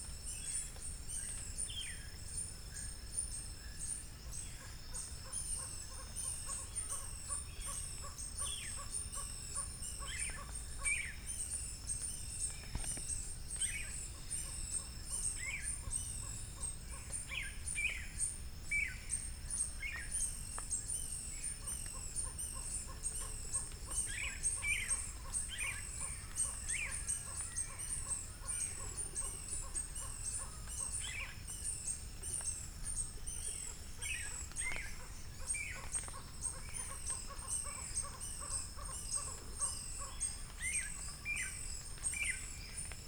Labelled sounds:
Violet-bellied Hummingbird (Chlorestes julie)
- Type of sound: song